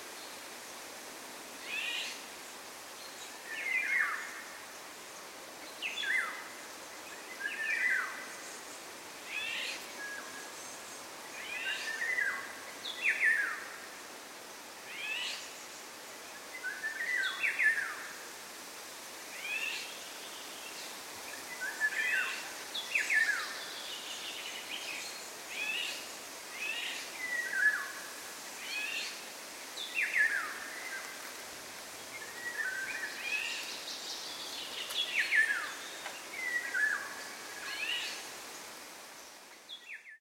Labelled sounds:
Eurasian Golden Oriole (Oriolus oriolus)